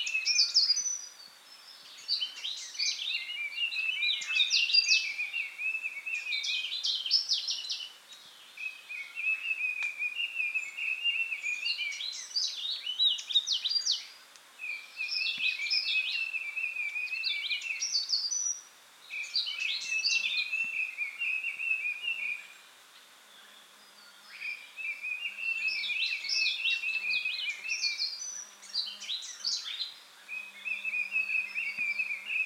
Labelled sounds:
Lompobattang Leaf Warbler (Phylloscopus sarasinorum)